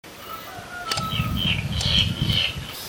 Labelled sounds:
White Tern (Gygis alba)
- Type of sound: song
- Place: Arquipelago de Fernando de Noronha, Pernambuco, Brazil
- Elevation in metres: 70
- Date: 2018-08-07 7:08